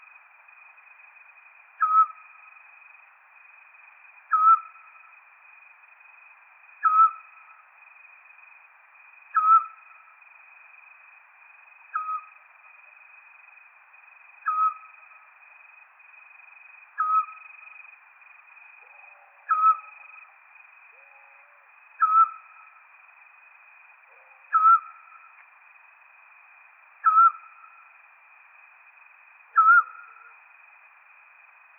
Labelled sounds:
Eurasian Scops Owl (Otus scops)
- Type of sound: song